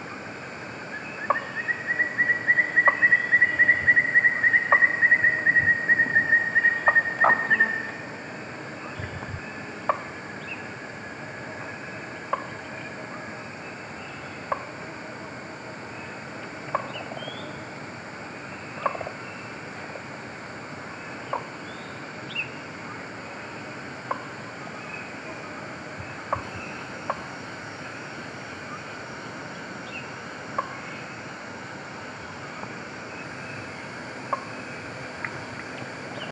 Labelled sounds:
Red-billed Malkoha (Zanclostomus javanicus)
- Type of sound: song